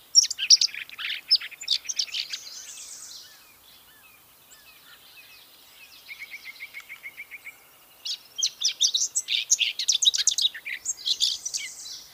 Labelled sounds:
Song Sparrow (Melospiza melodia)
- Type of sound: song